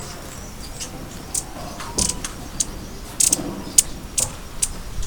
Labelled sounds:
Violet-headed Hummingbird (Klais guimeti)
- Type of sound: call, foraging calls
- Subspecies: guimeti
- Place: Wildsumaco, 5km NW Guagua Sumaco, Napo, Ecuador
- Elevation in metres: 1400
- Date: 2011-07-21 14:00